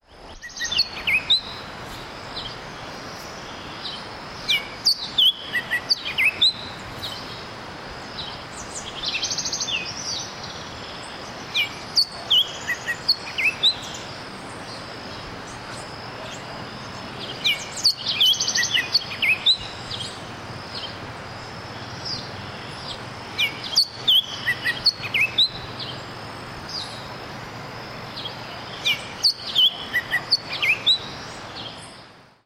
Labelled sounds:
Olivaceous Saltator (Saltator olivascens)
- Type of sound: song
- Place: Altamira Edo Barinas, Venezuela
- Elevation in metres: 750
- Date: 2010-02-01 00:00